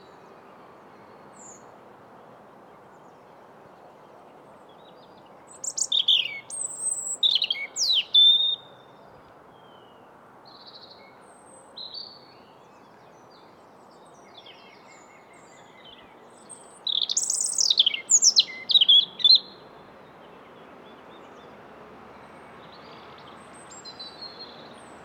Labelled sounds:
European Robin (Erithacus rubecula)
- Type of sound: song